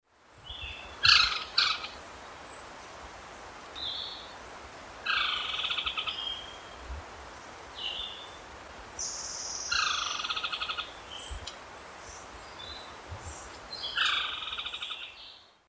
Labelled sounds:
Masked Trogon (Trogon personatus)
- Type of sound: alarm call
- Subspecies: personatus
- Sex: male
- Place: Napo: 'Cabañas San Isidro', 1-2 km SW Cosanga, Ecuador
- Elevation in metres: 1900
- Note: Moore et al. 2013: Bird Sounds of Ecuador DVD Partially looped